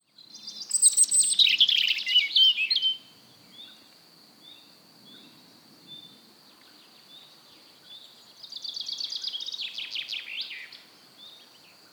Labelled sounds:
European Robin (Erithacus rubecula)
- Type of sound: song
- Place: Puycelsi, Tarn, Occitanie, France
- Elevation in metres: 240
- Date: 2017-04-15 14:05
- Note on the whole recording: High-pass filter (1250Hz, 6dB)